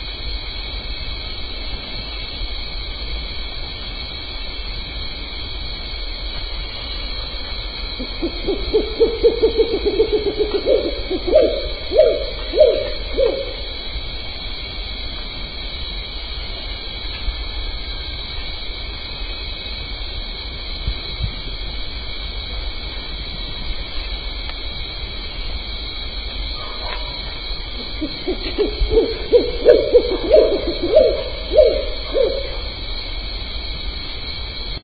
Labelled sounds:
Mottled Owl (Strix virgata)